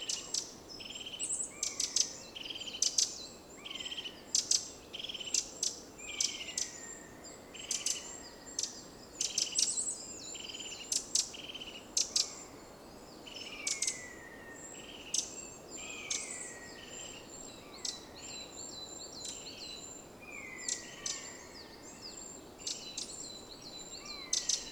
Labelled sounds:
Eurasian Wren (Troglodytes troglodytes)
- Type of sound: call